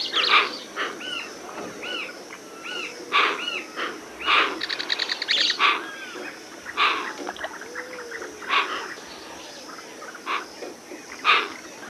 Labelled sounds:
Hoatzin (Opisthocomus hoazin)
- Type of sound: call